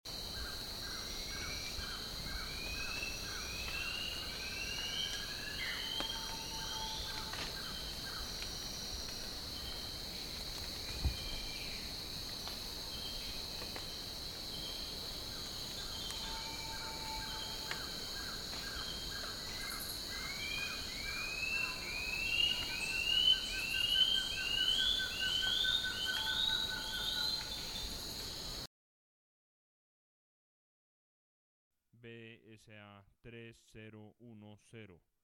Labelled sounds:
Common Scale-backed Antbird (Willisornis poecilinotus)